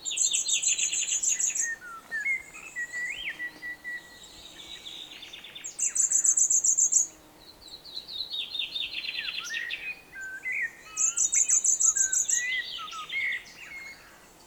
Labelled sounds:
Goldcrest (Regulus regulus)
- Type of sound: call